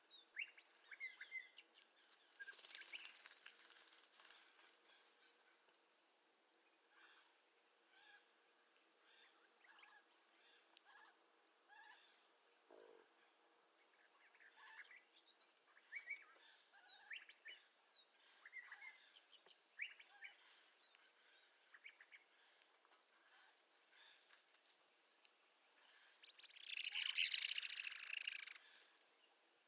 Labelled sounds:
Curve-billed Thrasher (Toxostoma curvirostre)